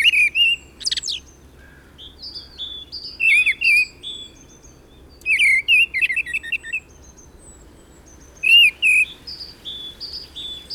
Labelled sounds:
Mistle Thrush (Turdus viscivorus)
- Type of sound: song